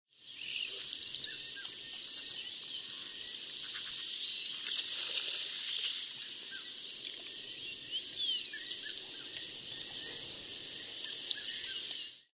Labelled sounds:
African Palm Swift (Cypsiurus parvus)
- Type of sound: call
- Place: Ladysmith area, Kwazulu-Natal, South Africa
- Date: 2014-10-26 17:00